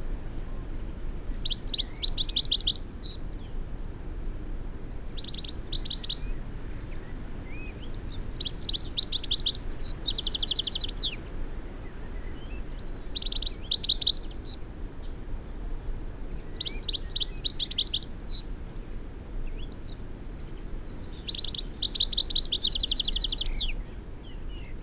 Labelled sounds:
European Goldfinch (Carduelis carduelis)